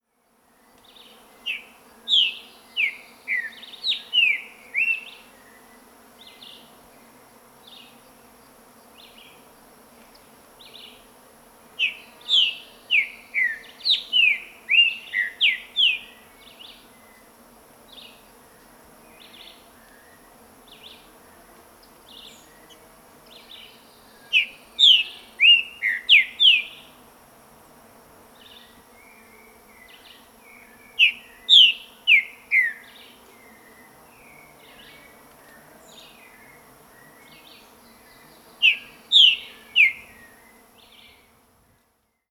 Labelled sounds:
Green-winged Saltator (Saltator similis)
- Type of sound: song
- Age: adult
- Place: Cerro Cora, Candelaria, Misiónes, Argentina
- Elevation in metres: 160
- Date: 2020-10-24 16:00